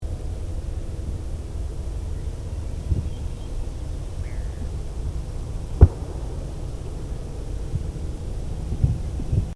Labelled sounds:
Bonaparte's Gull (Chroicocephalus philadelphia)
- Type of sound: call, song
- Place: Wood Buffalo (near Fort McMurray), Division No. 16, Alberta, Canada
- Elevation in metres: 260
- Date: 2016-06-24 22:30
- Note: First sounds like a distorted SWTH, but what is the second sound? Like Brr... very familiar as well. Thanks